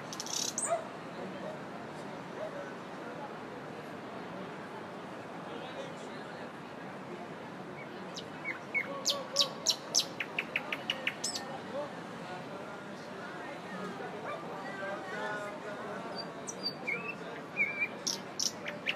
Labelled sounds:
Thrush Nightingale (Luscinia luscinia)
- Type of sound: song